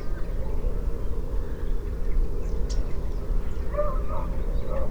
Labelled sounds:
Cetti's Warbler (Cettia cetti)
- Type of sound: call
- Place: Coddstown, Wexford, County Wexford, Ireland
- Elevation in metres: 0
- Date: 2023-03-05 18:30